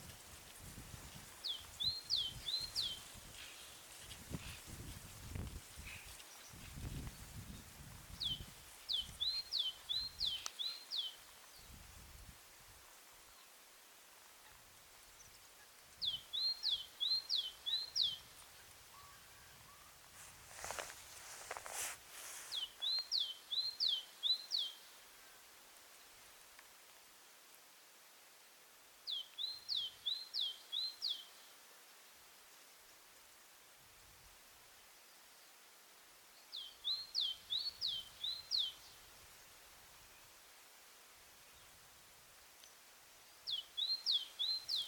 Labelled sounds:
Great Tit (Parus major)
- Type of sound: song